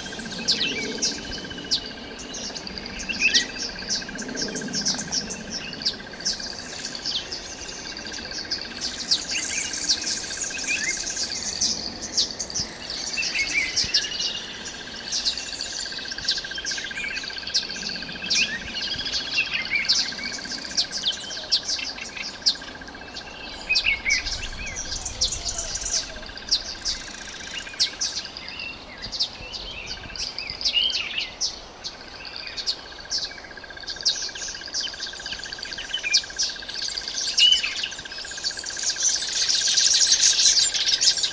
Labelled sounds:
Southern Red Bishop (Euplectes orix)
- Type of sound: call